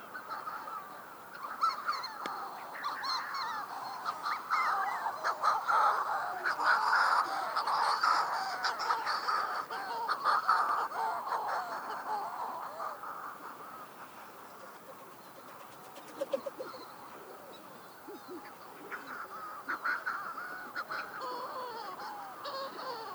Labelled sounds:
Manx Shearwater (Puffinus puffinus)
- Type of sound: Night flight calling